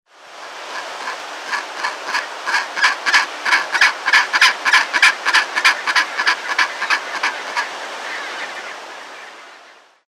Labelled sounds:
Chinstrap Penguin (Pygoscelis antarcticus)
- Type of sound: song
- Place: Isla Elefante, Antarctic Peninsula, Antarctica
- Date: 2000-12-04